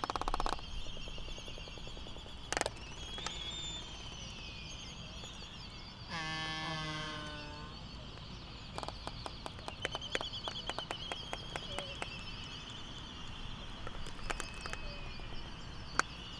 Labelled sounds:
Laysan Albatross (Phoebastria immutabilis)
- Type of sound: call